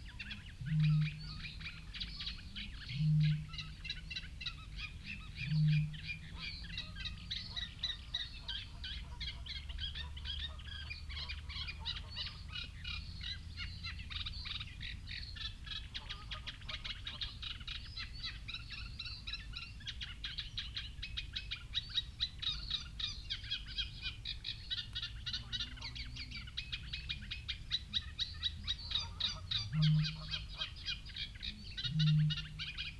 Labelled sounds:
Eurasian Bittern (Botaurus stellaris)
- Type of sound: song